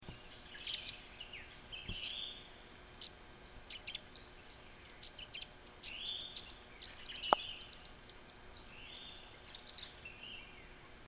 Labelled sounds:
Grey-breasted Prinia (Prinia hodgsonii)
- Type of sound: call
- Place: Sorng Rokavorn Community Forest, Oddar Meanchey Province, Cambodia
- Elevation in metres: 60
- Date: 2010-11-23 09:20